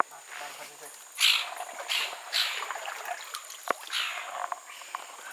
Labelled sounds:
Black-capped Donacobius (Donacobius atricapilla)
- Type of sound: call
- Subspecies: nigrodorsalis
- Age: adult
- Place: Pañacocha (near El Retiro), Shushufindi, Sucumbíos, Ecuador
- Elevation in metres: 220
- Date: 2023-06-27 16:00
- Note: Several quick calls from single individual perched in reeds of marsh along lagoon